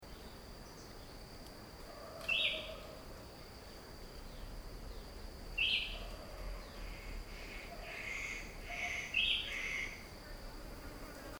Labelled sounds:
Mountain Honeyeater (Microptilotis orientalis)
- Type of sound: call
- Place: Mount Hagen, Western Highlands Province, Papua New Guinea
- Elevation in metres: 1700
- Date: 2018-12-24 11:30